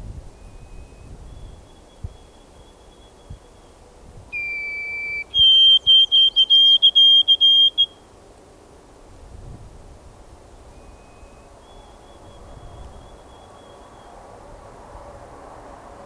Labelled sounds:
White-throated Sparrow (Zonotrichia albicollis)
- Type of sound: song